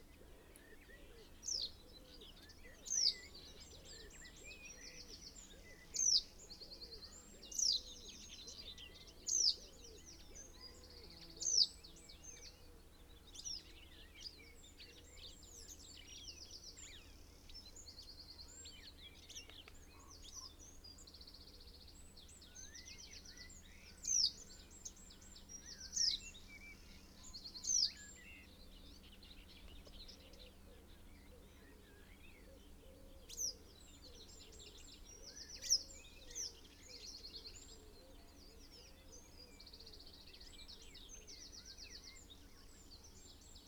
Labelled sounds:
Western Yellow Wagtail (Motacilla flava)